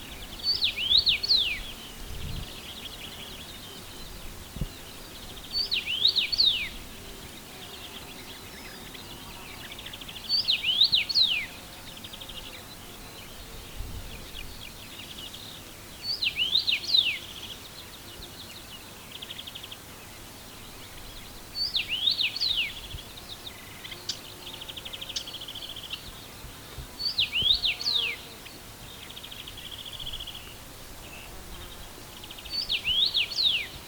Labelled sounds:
Common Rosefinch (Carpodacus erythrinus)
- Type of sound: song
- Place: Gedser, Gedser bird observatory and ringing station (GFU), Denmark
- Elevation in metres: 0
- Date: 2014-06-03 09:08
- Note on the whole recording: Song still not perfected - possible a second year bird